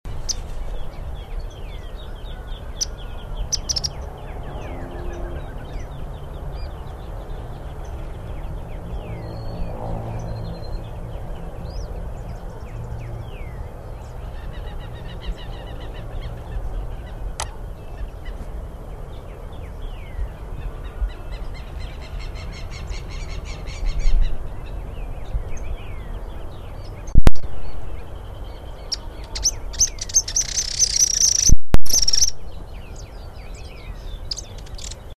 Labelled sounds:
Sooty Tyrannulet (Serpophaga nigricans)
- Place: Bahia de Asuncion, Paraguay
- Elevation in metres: 0
- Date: 2009-09-20 9:00
- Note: Single bird calling, then joined by another bird when excitable calls start